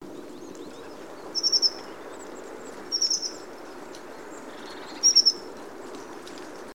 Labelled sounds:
Dunnock (Prunella modularis)
- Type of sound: call
- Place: Pape, Rucavas pagasts, Latvia
- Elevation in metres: 0
- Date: 2004-10-12 07:58